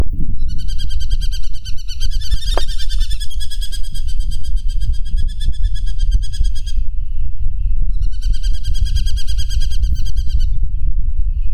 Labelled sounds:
Aplomado Falcon (Falco femoralis)
- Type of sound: alarm call, flight call, song
- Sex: female, male
- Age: adult
- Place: Setor Samambaia, mata seca, perto da UFG-Agronomia, Goiânia-Goiás, Brazil
- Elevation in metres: 750
- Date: 2021-10-16 9:18
- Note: O casal atacava toda ave vocalizando dessa forma da gravação, em especial urubus, que se aproximavam da árvore. Imagino que tenham um ninho por lá